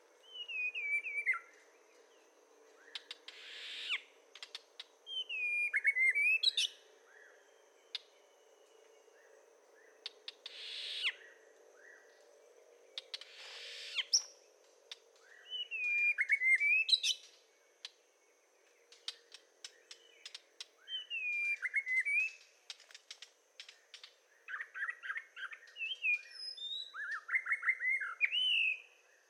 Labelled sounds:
White-vented Shama (Copsychus niger)
- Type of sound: alarm call, call, song
- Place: Zigzag Road, Palawan, MIMAROPA, Philippines
- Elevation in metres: 30
- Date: 2016-05-10 08:00